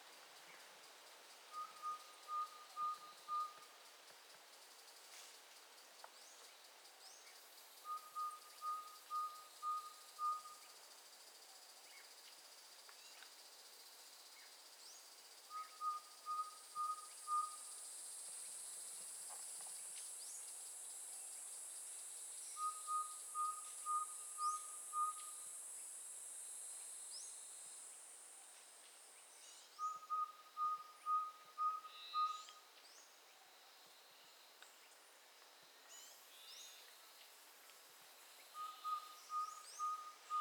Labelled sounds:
Subtropical Pygmy Owl (Glaucidium parkeri)
- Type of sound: song